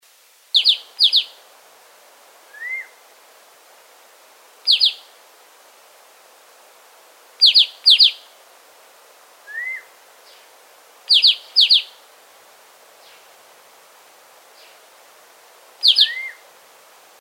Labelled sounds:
White-collared Jay (Cyanolyca viridicyanus)
- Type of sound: call
- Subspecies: jolyaea
- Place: ACP Abra Patricia-Alto Nieva, San Martín, Peru
- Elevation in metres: 2000
- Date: 2003-09-04 11:20